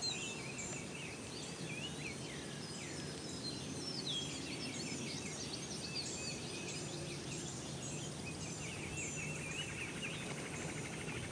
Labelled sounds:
Grasshopper Sparrow (Ammodramus savannarum)
- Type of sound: song